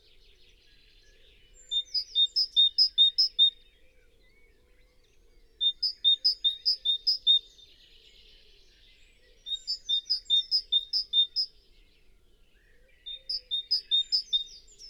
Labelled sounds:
Great Tit (Parus major)
- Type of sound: song
- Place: Ryedale District (near Helperthorpe), North Yorkshire, England, United Kingdom
- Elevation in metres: 80
- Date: 2015-05-10 04:59